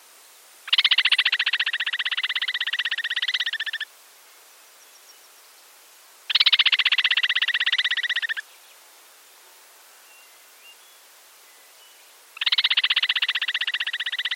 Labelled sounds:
Upland Sandpiper (Bartramia longicauda)